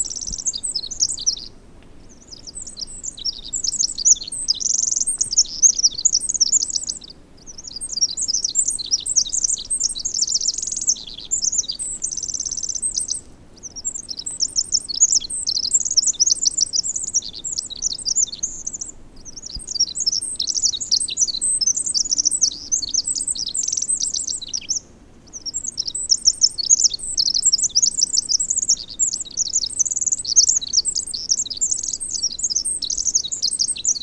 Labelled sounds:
Pacific Wren (Troglodytes pacificus)
- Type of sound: song